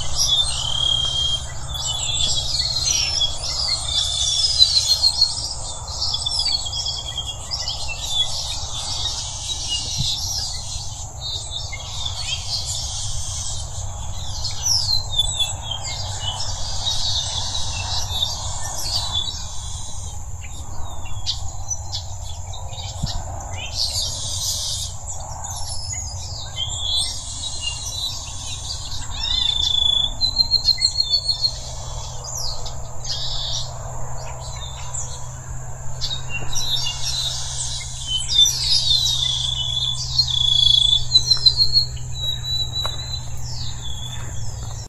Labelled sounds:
Yellow-hooded Blackbird (Chrysomus icterocephalus)